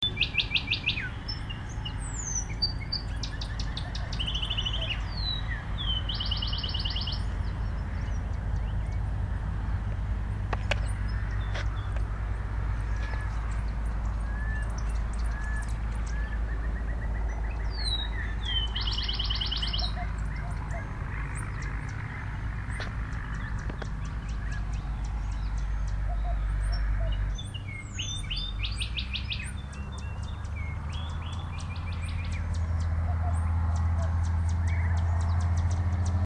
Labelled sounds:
Banded Wren (Thryophilus pleurostictus)
- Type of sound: song
- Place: Comayagua, Comayagua, Honduras
- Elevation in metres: 500
- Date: 2015-06-03 06:00